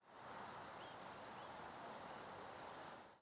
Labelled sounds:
Eurasian Oystercatcher (Haematopus ostralegus)
- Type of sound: nocturnal flight call
- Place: Arrondissement Halle-Vilvoorde (near Linkebeek), Vlaams-Brabant, Vlaams Gewest, Belgium
- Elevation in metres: 40
- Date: 2022-05-16 00:40
- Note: High pass filter (1200Hz, 6dB) Recorded with EM272 microphones + Zoom H5 recorder